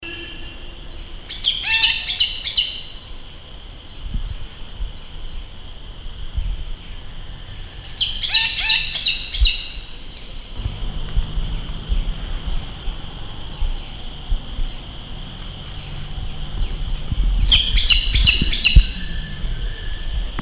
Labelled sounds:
Andaman Serpent Eagle (Spilornis elgini)
- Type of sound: call
- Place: South Andaman Island, India
- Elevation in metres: 50
- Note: Midday